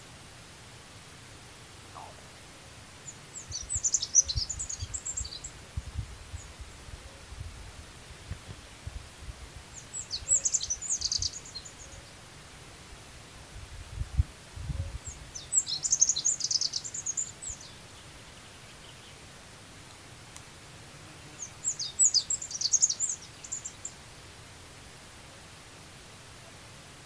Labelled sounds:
Rock Bunting (Emberiza cia)
- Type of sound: song